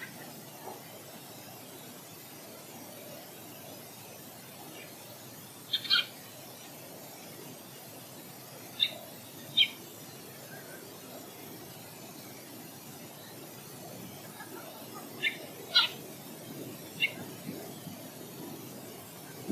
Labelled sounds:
Eurasian Tree Sparrow (Passer montanus)